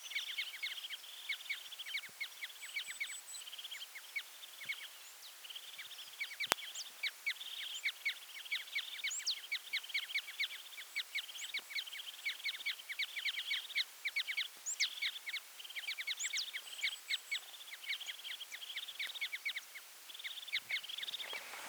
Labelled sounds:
Red Crossbill (Loxia curvirostra)